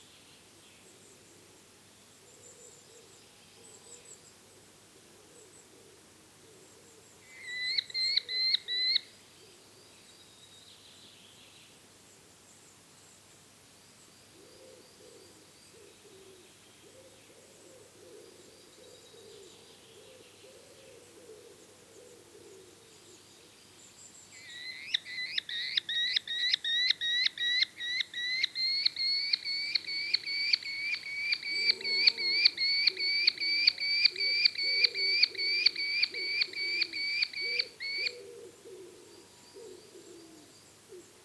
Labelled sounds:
Merlin (Falco columbarius)
- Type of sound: begging call